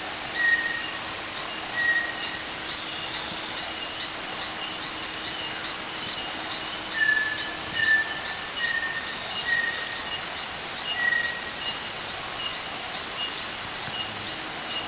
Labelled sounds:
Bartlett's Tinamou (Crypturellus bartletti)
- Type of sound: song